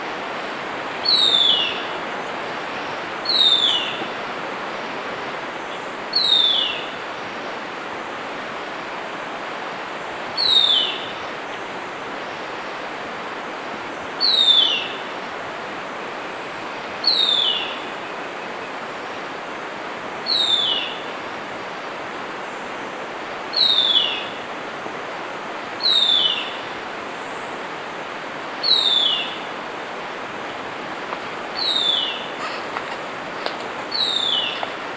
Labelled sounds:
Black-faced Hawk (Leucopternis melanops)
- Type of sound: song